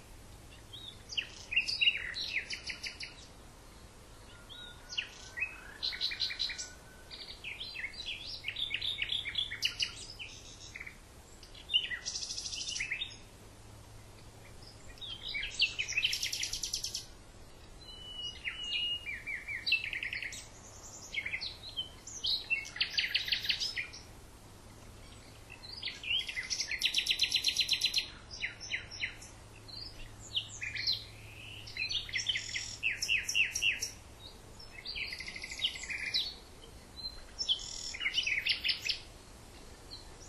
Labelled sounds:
Common Nightingale (Luscinia megarhynchos)
- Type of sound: song